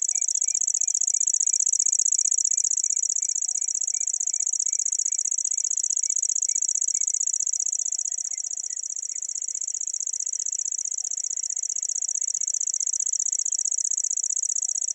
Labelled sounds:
Lanceolated Warbler (Locustella lanceolata)
- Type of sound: song